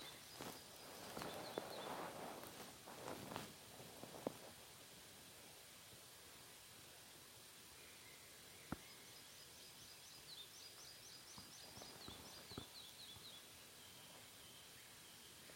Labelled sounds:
Red-breasted Flycatcher (Ficedula parva)
- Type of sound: song